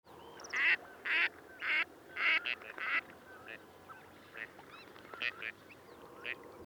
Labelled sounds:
Gadwall (Mareca strepera)
- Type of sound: call
- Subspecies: strepera
- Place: Mývatn, Iceland
- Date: 2011-05-31 15:23
- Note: Call from femal and display of male